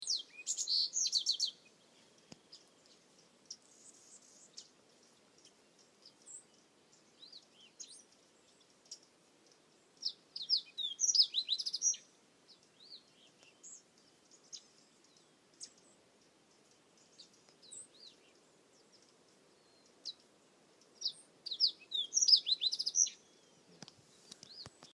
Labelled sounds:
Sooty Fox Sparrow (Passerella unalaschcensis)
- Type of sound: song
- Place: Point Reyes Bird Observatory, Marin County, California, United States
- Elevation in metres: 80
- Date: 2014-09-23 07:30
- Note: Singing from a scrub oak about 15' from me